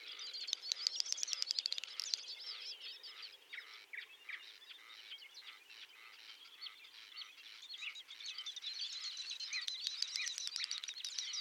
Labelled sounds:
Great Snipe (Gallinago media)
- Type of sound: display